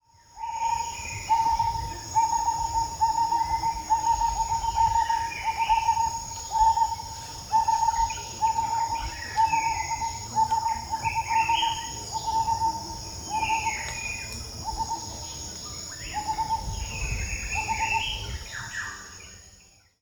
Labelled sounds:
Lineated Barbet (Psilopogon lineatus)
- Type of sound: song
- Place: Madhupur Upazila, Tangail, Dhaka Division, Bangladesh
- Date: 2015-07-02 07:00